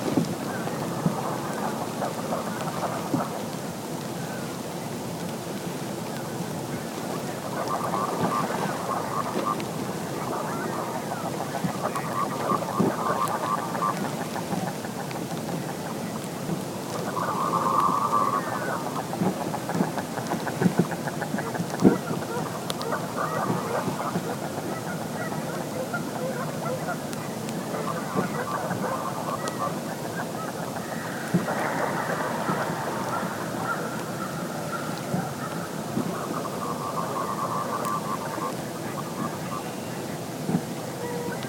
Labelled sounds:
Common Merganser (Mergus merganser)
- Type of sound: males displaying to a female